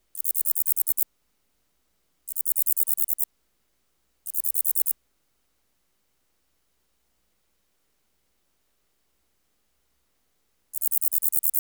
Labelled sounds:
Croatian Meadow Bush-cricket (Bicolorana kraussi)
- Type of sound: calling song